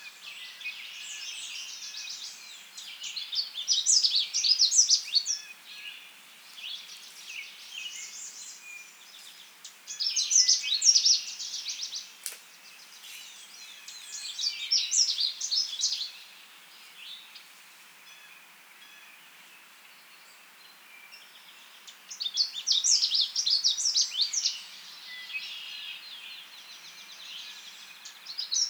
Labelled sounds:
Canada Warbler (Cardellina canadensis)